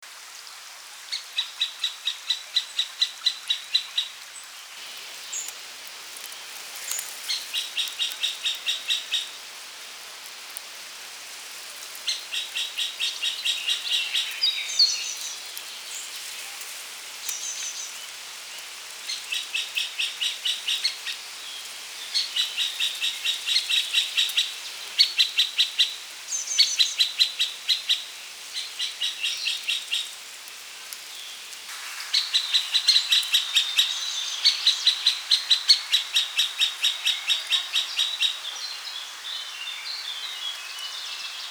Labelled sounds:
Great Spotted Woodpecker (Dendrocopos major)
- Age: juvenile
- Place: Szczecin, Województwo zachodniopomorskie, Poland
- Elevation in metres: 80
- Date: 2018-06-06 11:00